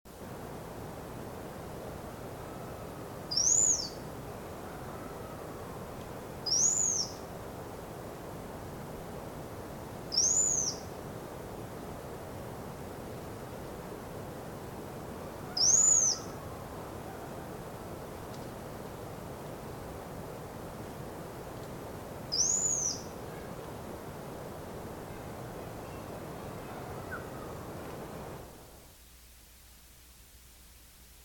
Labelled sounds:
Slaty-backed Chat-Tyrant (Ochthoeca cinnamomeiventris)
- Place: Vereda Carrizal, Sisavita, Colombia
- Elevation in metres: 2380
- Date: 2002-03-25